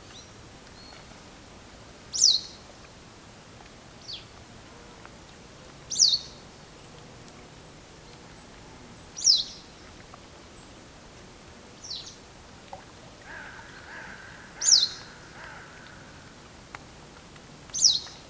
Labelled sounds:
White Wagtail (Motacilla alba)